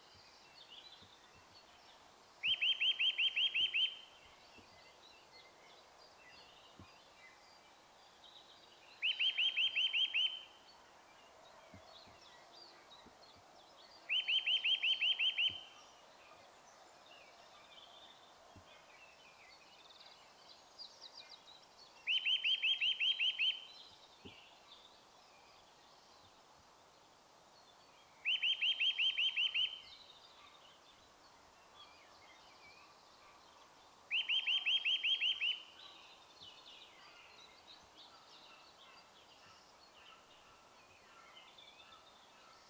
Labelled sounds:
Eurasian Nuthatch (Sitta europaea)